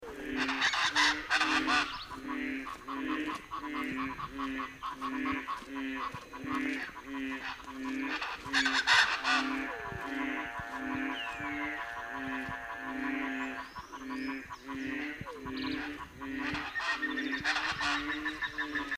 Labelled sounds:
Chaco Chachalaca (Ortalis canicollis)
- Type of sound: call
- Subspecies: canicollis
- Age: adult
- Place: Tucavaca area, PN Kaa Iya, Departamento de Santa Cruz, Bolivia
- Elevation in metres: 300
- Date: 2021-11-02 12:38
- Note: loud frogs (neat but doesn't help the recording!)